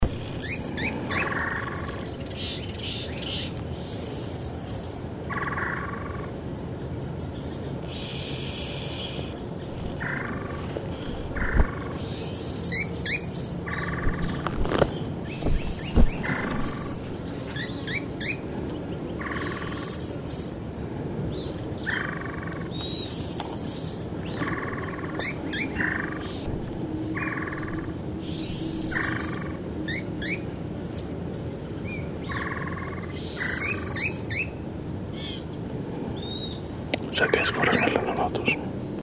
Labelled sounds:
Black-backed Antshrike (Thamnophilus melanonotus)
- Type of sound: call
- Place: La tigrera, Colombia
- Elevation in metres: 300
- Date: 2010-11-24